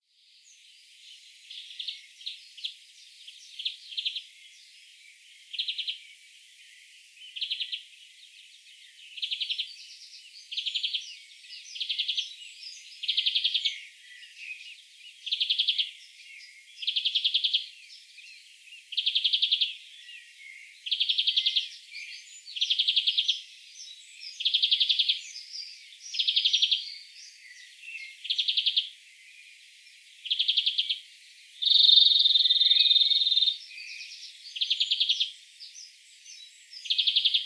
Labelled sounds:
European Greenfinch (Chloris chloris)
- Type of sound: song
- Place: Heide-Ruesdorf, Dithmarschen, Schleswig-Holstein, Germany
- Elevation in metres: 7
- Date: 2012-07-15